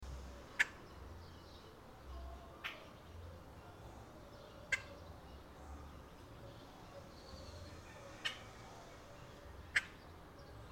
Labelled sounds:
Great-tailed Grackle (Quiscalus mexicanus)
- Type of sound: call, song, subsong
- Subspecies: mexicanus
- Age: adult
- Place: El Bordo, Tlalpizahuac, Mexico
- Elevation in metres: 2200
- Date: 2021-10-04 08:00